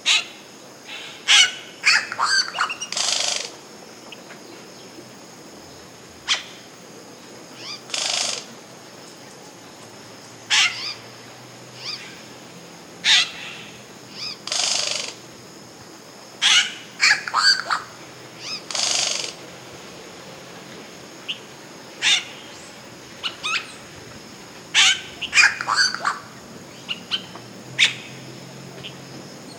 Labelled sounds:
Yellow-rumped Cacique (Cacicus cela)